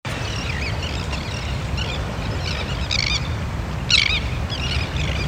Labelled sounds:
Elegant Tern (Thalasseus elegans)
- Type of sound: flight call
- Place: New Brighton State Beach, Santa Cruz County, California, United States
- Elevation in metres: 0
- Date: 2020-08-03 7:50
- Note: These birds were recorded in flight over the ocean, from shore. They seemed to be the first heralds of a feeding frenzy, which would soon come to include Brandt's Cormorant, Brown Pelican, and both Western and Heermann's Gulls. At the time of recording, the terns were calling and diving for fish roughly a hundred yards offshore and beyond. It was a sunny day when I recorded this, with clear weather. I modified the recording by boosting volume and removing extraneous noise, such as that of a breaking wave